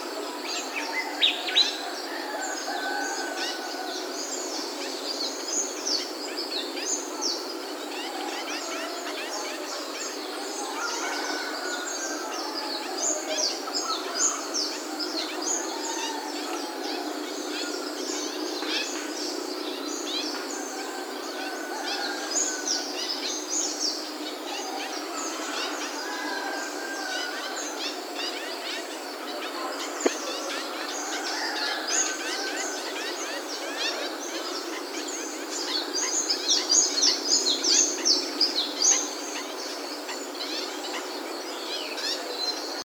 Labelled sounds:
Black-faced Munia (Lonchura molucca)
- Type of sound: call